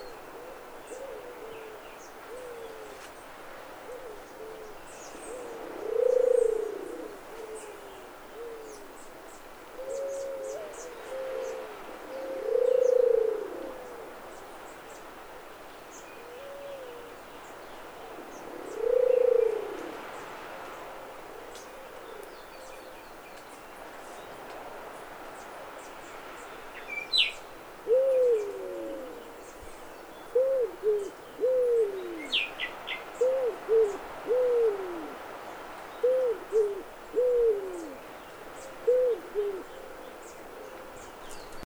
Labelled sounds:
Scaly-naped Pigeon (Patagioenas squamosa)
- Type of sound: song